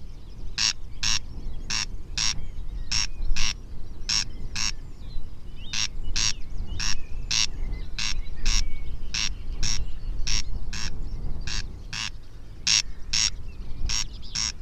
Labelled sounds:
Corn Crake (Crex crex)
- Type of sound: song